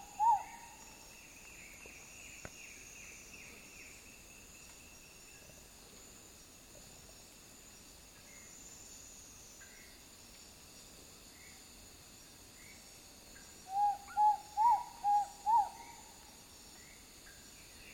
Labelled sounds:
Spotted Antpitta (Hylopezus macularius)